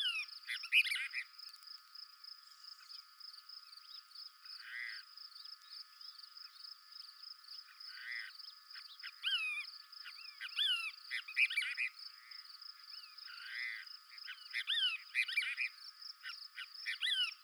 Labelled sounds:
Cassin's Kingbird (Tyrannus vociferans)